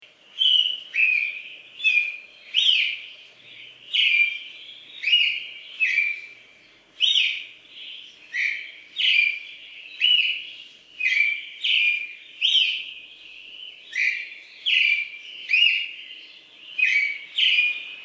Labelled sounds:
Austral Thrush (Turdus falcklandii)
- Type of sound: song
- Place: PA148 - Parada 4 / Ñuble - Santa Rosa (near Santiago), Santiago Province, Chile, Santiago Metropolitan Region
- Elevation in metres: 550
- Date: 2013-11-17 07:00